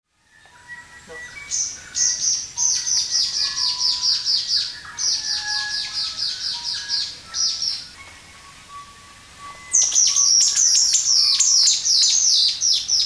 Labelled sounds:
Whitehead (Mohoua albicilla)
- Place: Kapiti Island, New Zealand
- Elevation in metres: 250
- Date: 2011-04-12 08:00